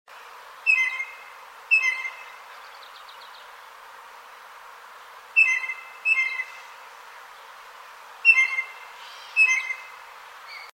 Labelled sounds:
Blue Jay (Cyanocitta cristata)
- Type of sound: call
- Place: Elkins Park, PA, United States
- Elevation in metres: 60
- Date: 2008-05-02 08:00